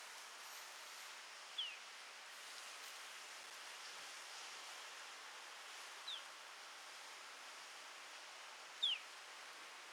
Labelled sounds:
Snow Bunting (Plectrophenax nivalis)
- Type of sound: call, descending call
- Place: Île-de-Sein, Finistère, Bretagne, France
- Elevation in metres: 0
- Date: 2021-09-28 08:30